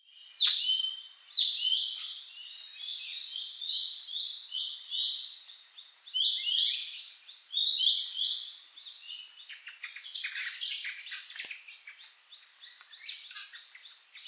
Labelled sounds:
Hair-crested Drongo (Dicrurus hottentottus)
- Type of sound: call
- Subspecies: hottentottus
- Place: Pha Ngern valley and viewpoint, Vang Vieng, Vientiane Province, Laos
- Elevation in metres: 500
- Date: 2021-01-07 08:00